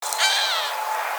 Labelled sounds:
Cooper's Hawk (Accipiter cooperii)
- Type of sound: call
- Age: adult
- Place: Columbia Childrens Arboretum, Portland, Multnomah County, Oregon, United States
- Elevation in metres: 0
- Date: 2020-04-09 13:47